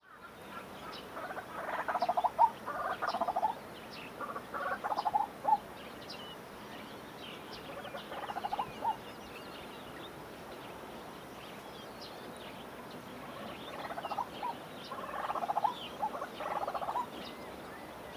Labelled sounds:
White-breasted Waterhen (Amaurornis phoenicurus)
- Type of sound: call
- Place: Taiwan, Hualien County, Taiwan Province
- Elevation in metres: 80
- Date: 2019-03-16 09:38